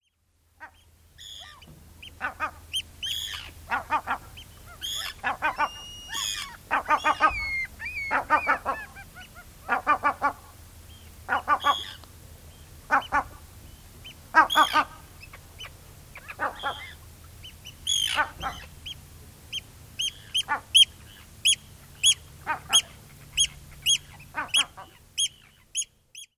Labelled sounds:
Great Black-backed Gull (Larus marinus)
- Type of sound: song
- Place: Rødøy, Nordland, Norway
- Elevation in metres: 0
- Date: 2016-06-14 10:30